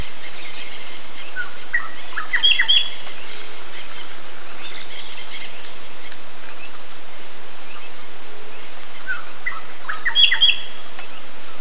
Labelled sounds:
Golden-winged Cacique (Cacicus chrysopterus)
- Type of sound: song
- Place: Petrolândia, Santa Catarina, Brazil
- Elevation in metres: 900
- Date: 2010-10-23 13:52